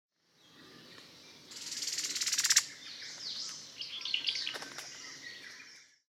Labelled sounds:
Izu Thrush (Turdus celaenops)
- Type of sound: call
- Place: Tairo-Ike, Miyakejima, Japan
- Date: 2015-05-22 7:00